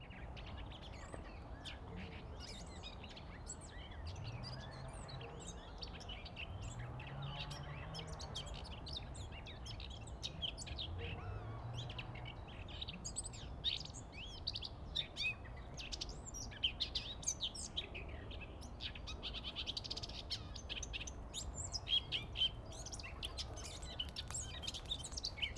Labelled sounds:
Eurasian Blackcap (Sylvia atricapilla)
- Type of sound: song
- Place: Mykolaiv, Mykolaivs'kyi district, L'vivs'ka oblast, Ukraine
- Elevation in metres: 280
- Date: 2023-04-08 17:00